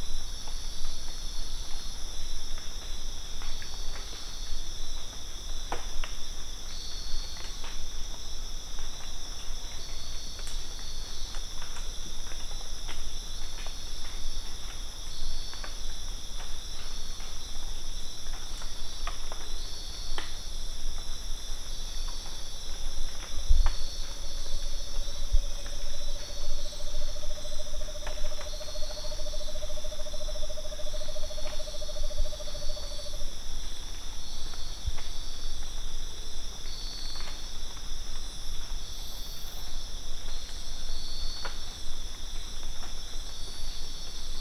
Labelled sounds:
Middle American Screech Owl (Megascops guatemalae)
- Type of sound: song